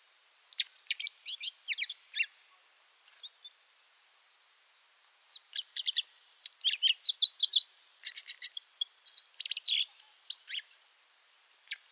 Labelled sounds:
Lawrence's Goldfinch (Spinus lawrencei)